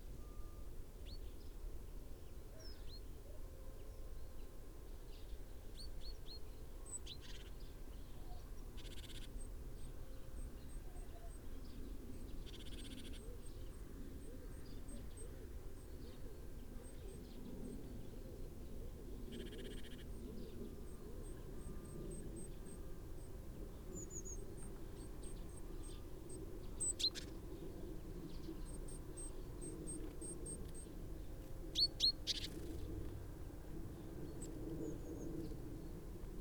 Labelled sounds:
Great Tit (Parus major)
- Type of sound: call